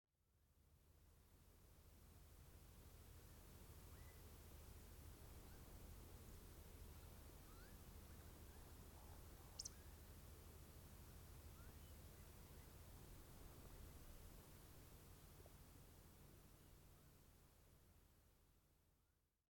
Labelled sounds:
Eurasian Woodcock (Scolopax rusticola)
- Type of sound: flight call, nocturnal flight call
- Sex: male
- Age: adult
- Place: Rùm, Highland Council, Scotland, United Kingdom
- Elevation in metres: 10
- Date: 2023-04-29 22:08